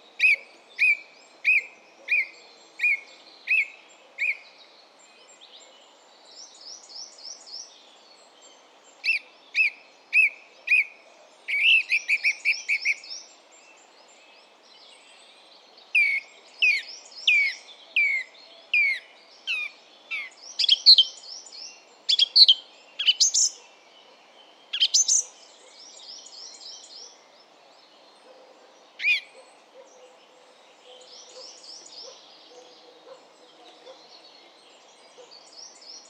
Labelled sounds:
Song Thrush (Turdus philomelos)
- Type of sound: song